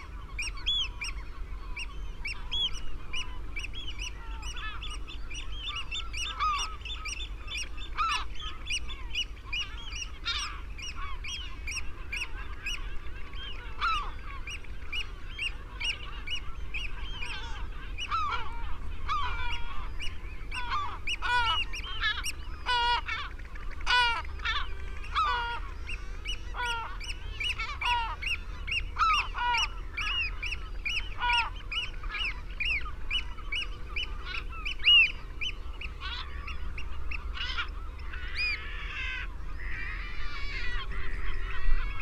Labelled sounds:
Eurasian Oystercatcher (Haematopus ostralegus)